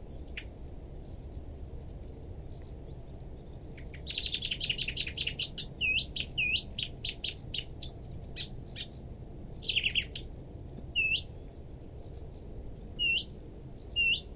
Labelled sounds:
Marsh Warbler (Acrocephalus palustris)
- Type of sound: song